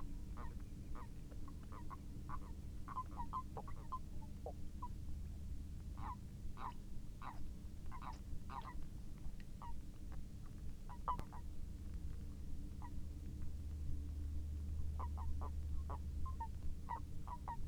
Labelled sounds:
Common Toad (Bufo bufo)
- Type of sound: advertisement call